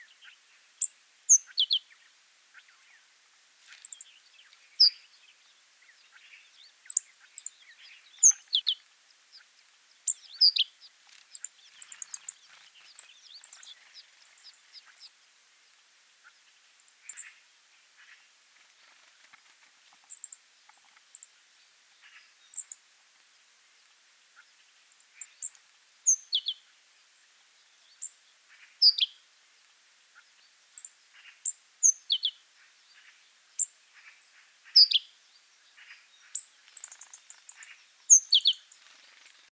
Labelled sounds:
Meadow Bunting (Emberiza cioides)
- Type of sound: flight call